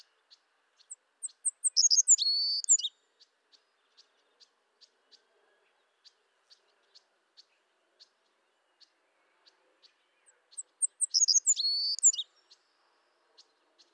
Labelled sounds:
Savannah Sparrow (Passerculus sandwichensis)
- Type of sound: song
- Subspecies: brunnescens
- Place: Iztapalapa (near Ciudad de México), Ciudad de México, Mexico
- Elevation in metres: 2200
- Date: 2023-07-21 09:57